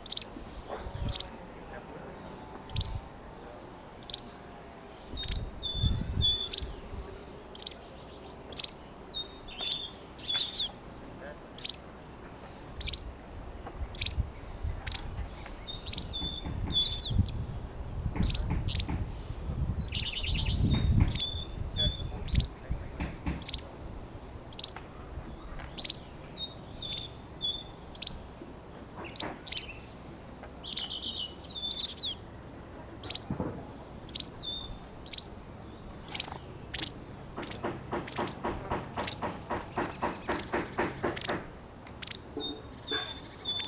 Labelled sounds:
White Wagtail (Motacilla alba)